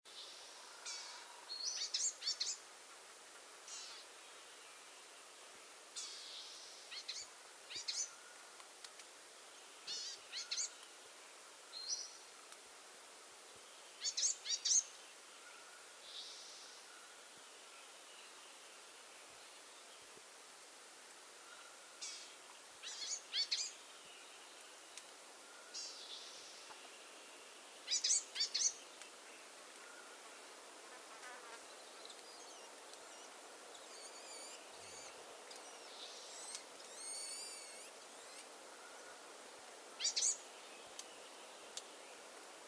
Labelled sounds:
Blue-grey Gnatcatcher (Polioptila caerulea)
- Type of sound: call
- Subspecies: amoenissima
- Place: Mexico La Corona Arriba, Sierra San Pedro Martir, Baja California, Mexico
- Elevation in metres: 2500
- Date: 2006-05-10